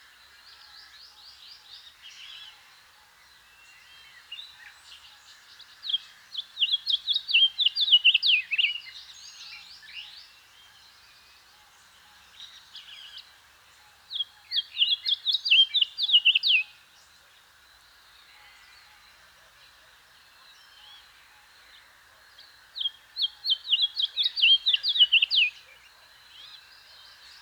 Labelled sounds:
House Finch (Haemorhous mexicanus)
- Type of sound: song